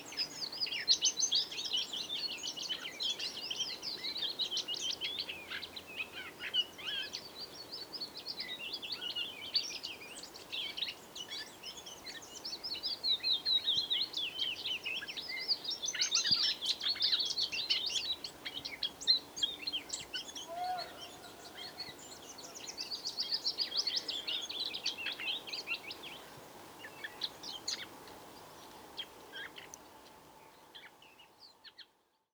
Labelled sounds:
Eurasian Blackcap (Sylvia atricapilla)
- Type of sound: subsong